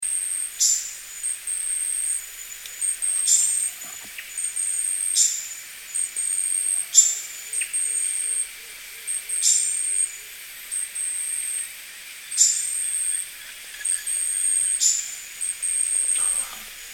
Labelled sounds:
Orange-breasted Fig Parrot (Cyclopsitta gulielmitertii)
- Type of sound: call
- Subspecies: fuscifrons
- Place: Elevala River, Western Province, Papua New Guinea
- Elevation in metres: 40
- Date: 2007-06-24 12:30